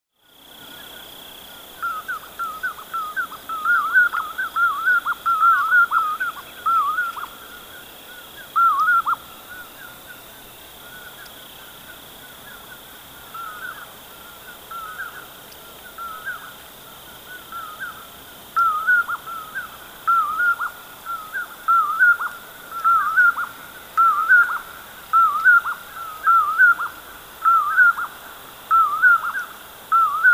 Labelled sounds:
Common Poorwill (Phalaenoptilus nuttallii)
- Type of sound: song
- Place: Hunter Canyon, Cochise County, Arizona, United States
- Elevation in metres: 1600
- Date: 2019-07-28 19:42